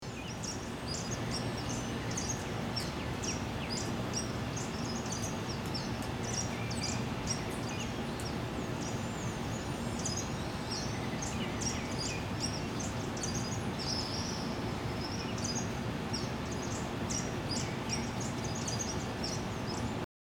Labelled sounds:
Buffy Hummingbird (Leucippus fallax)
- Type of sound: song
- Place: Lecheria - Edo. Anzoategui, Venezuela
- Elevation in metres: 10
- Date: 2013-01-17 06:30
- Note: Bird singimg on property in front of my balcony in the garden area of Lecheria - a liitle bit of backgriund sound of an air condition